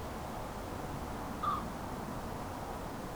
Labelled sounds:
Eurasian Bittern (Botaurus stellaris)
- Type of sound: nocturnal flight call
- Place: Drachten, Smallingerland, Friesland, Netherlands
- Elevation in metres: 0
- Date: 2024-03-03 22:00